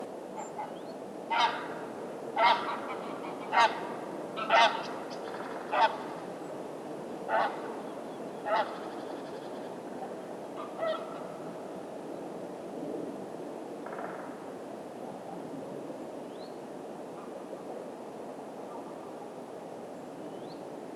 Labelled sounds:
Greylag Goose (Anser anser)
- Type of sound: flight call
- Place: Siebentischwald, Augsburg, Bavarian Swabia, Bavaria(negra I), Germany
- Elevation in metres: 500
- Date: 2016-01-21 08:00